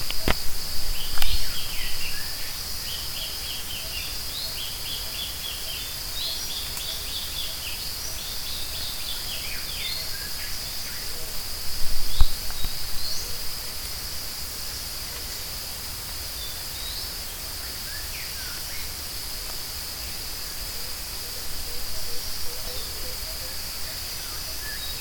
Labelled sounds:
Philippine Hawk-Cuckoo (Hierococcyx pectoralis)
- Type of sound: song
- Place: Nug As Alcoy Cebu, Philippines
- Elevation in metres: 200
- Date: 2019-05-24 06:00